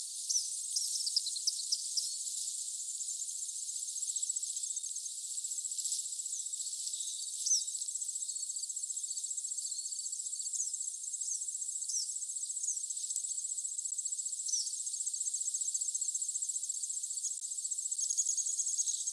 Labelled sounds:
Eastern Kingbird (Tyrannus tyrannus)
- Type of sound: call
- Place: Berkeley Township (near Lacey Township), Ocean County, New Jersey, United States
- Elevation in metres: 0
- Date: 2021-08-06 08:00